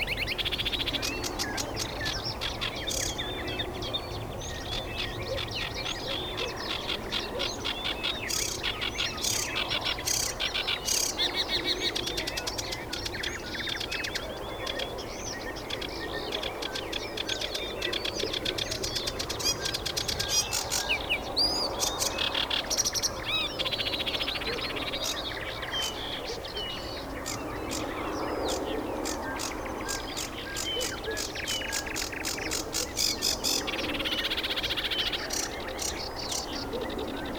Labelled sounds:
Sedge Warbler (Acrocephalus schoenobaenus)
- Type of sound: song